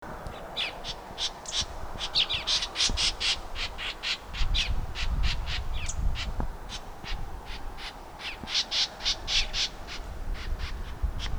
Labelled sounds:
Red-headed Finch (Amadina erythrocephala)
- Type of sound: call
- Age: adult
- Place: Shoongezight Cliffswallow colony, Jagersfontein rd, BloemfonteinFree State, South Africa
- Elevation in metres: 1300
- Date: 2021-05-01 11:00